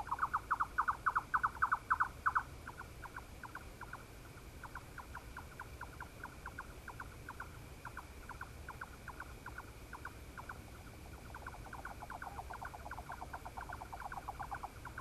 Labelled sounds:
Red-necked Nightjar (Caprimulgus ruficollis)